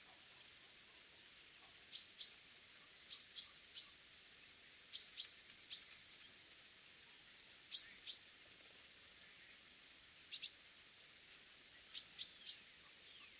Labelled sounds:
Great Tit (Parus major)